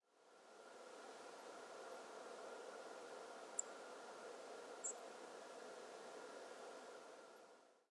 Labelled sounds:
Spotted Flycatcher (Muscicapa striata)
- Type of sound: nocturnal flight call
- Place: Landsort, Nynäshamn Municipality, Stockholms län, Sweden
- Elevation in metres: 10
- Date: 2022-05-01 01:00